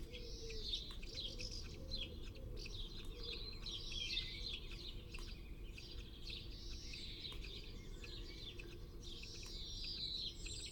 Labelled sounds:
Common House Martin (Delichon urbicum)